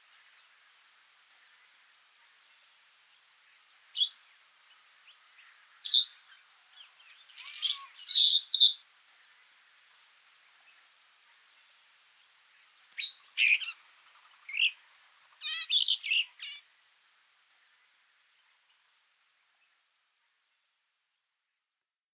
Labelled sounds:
Senegal Parrot (Poicephalus senegalus)
- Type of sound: flight call